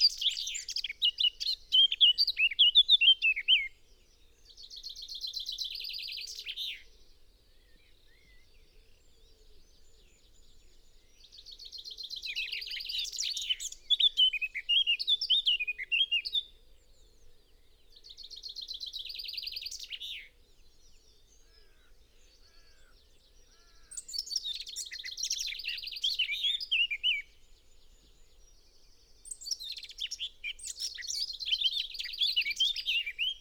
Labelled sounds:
Eurasian Blackcap (Sylvia atricapilla)
- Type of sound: song